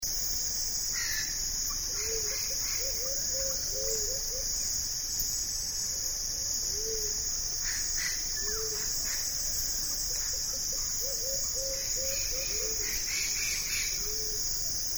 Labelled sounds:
Sula Cuckoo-Dove (Turacoena sulaensis)
- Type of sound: song
- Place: north-east of Kawalu, Peleng (site 2), Indonesia
- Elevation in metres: 50
- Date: 2011-06-26 07:30